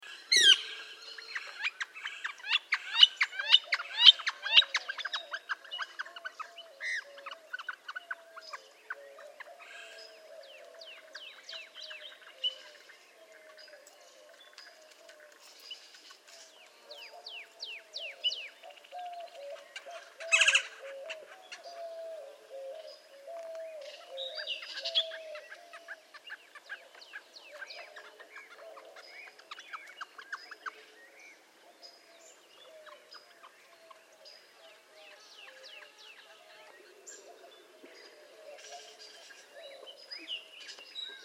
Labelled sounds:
Gilded Flicker (Colaptes chrysoides)
- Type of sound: call
- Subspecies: tenebrosus
- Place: Alamos, Sonora, Mexico
- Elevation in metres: 400
- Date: 2019-07-23 18:49
- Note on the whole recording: two birds, one call then loud whickering, followed by much quieter (more distant) vocalizing (e.g., after 0:24) and more calls; some cosmetic editing I didn't keep track of; Rancho El Rincon road